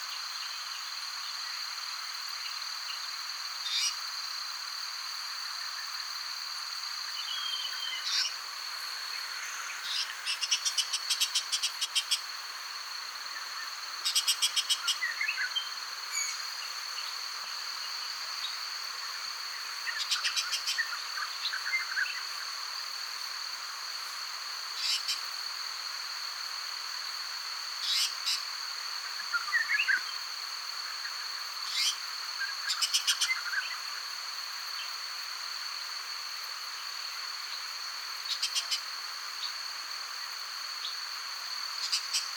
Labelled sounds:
Yellow-eyed Black Flycatcher (Melaenornis ardesiacus)